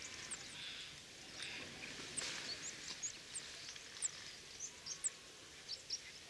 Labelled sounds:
Rock Bunting (Emberiza cia)
- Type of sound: call
- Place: Mas Chauvet / ISTRES, France
- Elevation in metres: 30
- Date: 2021-11-21 10:00